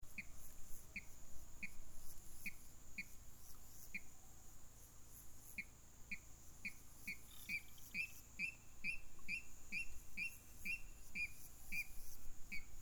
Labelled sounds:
Brown-cheeked Rail (Rallus indicus)
- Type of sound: song
- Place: Kleshenskoye Lake, Arkharinskiy rayon, Amurskaya oblast', Russian Federation
- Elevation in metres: 100
- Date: 2017-06-23 23:00